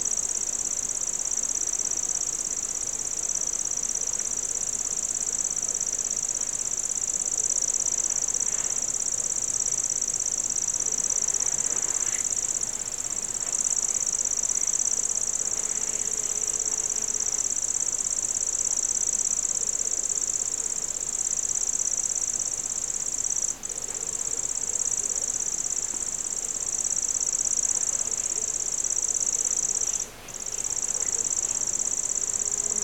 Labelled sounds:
Lanceolated Warbler (Locustella lanceolata)
- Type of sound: song